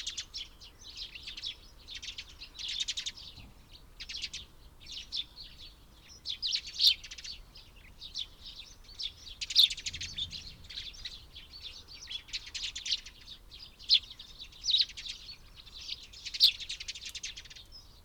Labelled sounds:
Eurasian Tree Sparrow (Passer montanus)
- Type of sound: call